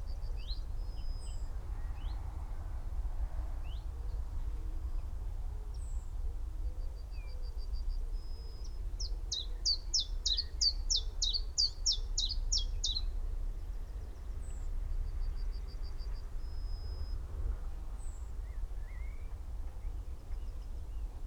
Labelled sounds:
Common Chiffchaff (Phylloscopus collybita)